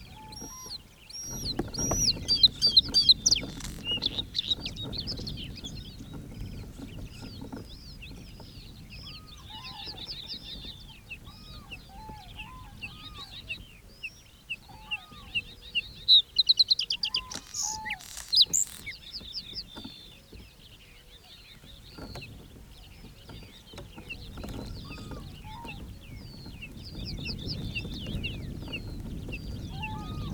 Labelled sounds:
Bluethroat (Luscinia svecica)
- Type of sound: song